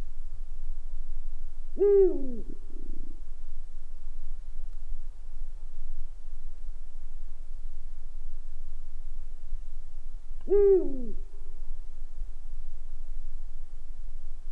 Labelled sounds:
Eurasian Eagle-Owl (Bubo bubo)
- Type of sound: song